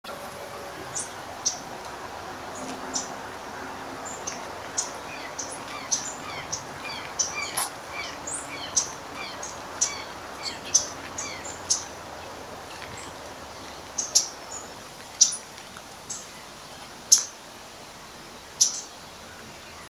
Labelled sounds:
Black-goggled Tanager (Trichothraupis melanops)
- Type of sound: call
- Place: Cascata, Pelotas, Rio Grande do Sul, Brazil
- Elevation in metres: 215
- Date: 2018-06-08 10:22